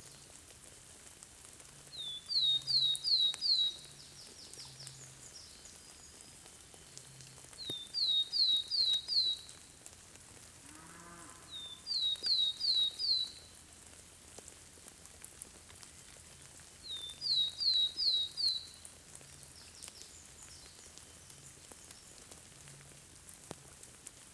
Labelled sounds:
Willow Tit (Poecile montanus)